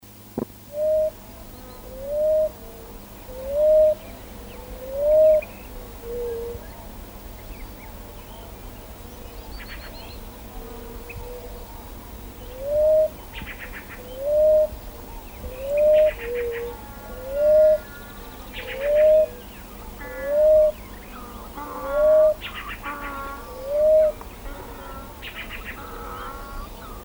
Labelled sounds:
Common Ground Dove (Columbina passerina)
- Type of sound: song
- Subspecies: albivitta
- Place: Sabana Grande (aprox 20 km al W de la ciudad de Riohacha), Municipio Riohacha, La Guajira, Colombia
- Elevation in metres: 3
- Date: 2000-11-01